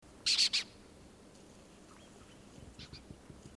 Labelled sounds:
Lesser Kestrel (Falco naumanni)
- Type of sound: call
- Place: Kegen Pass, Kegen, Kazakhstan
- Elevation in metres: 2000
- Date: 2007-05-07 14:00
- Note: In small colony